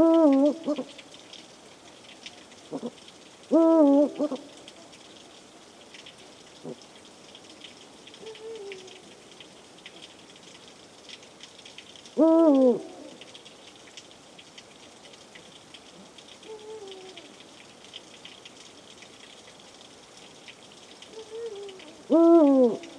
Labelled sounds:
Eurasian Eagle-Owl (Bubo bubo)